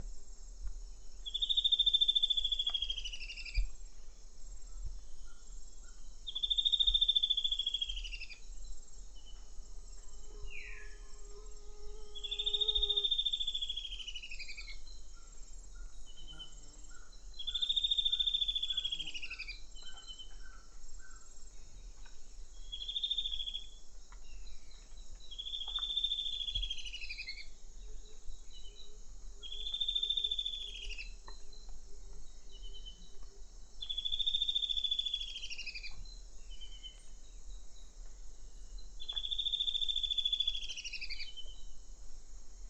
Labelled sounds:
Spot-winged Antbird (Myrmelastes leucostigma)
- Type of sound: song
- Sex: male
- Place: Leticia, Amazonas Department, Campamento Quebrada Lorena, Parque Nacional Amacayacu, Colombia
- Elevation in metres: 100
- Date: 2019-11-22 08:30